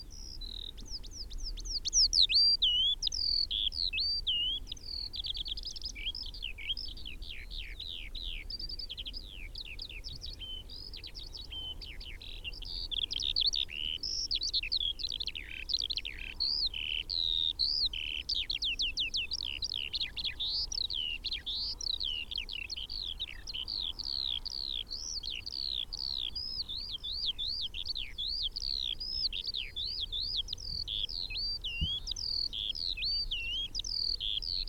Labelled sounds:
Eurasian Skylark (Alauda arvensis)
- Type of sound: song
- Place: Ryedale District (near West Lutton), North Yorkshire, England, United Kingdom
- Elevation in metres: 90
- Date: 2011-03-27 06:49